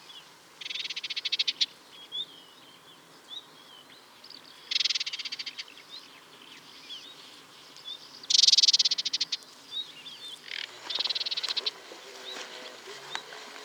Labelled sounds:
Melodious Warbler (Hippolais polyglotta)
- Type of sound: alarm call, call, rattle
- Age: juvenile
- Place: Moisson, Yvelines, Île-de-France, France
- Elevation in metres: 30
- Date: 2019-07-13 07:00